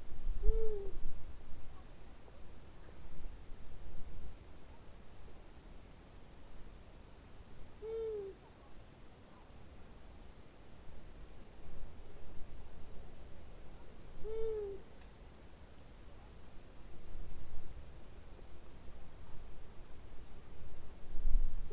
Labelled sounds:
Long-eared Owl (Asio otus)
- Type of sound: song